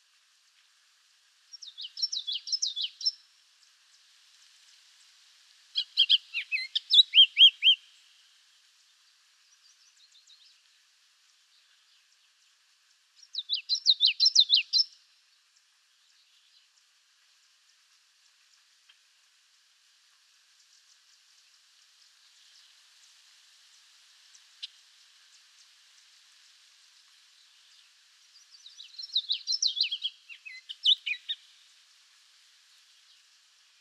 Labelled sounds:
Common Yellowthroat (Geothlypis trichas)
- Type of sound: song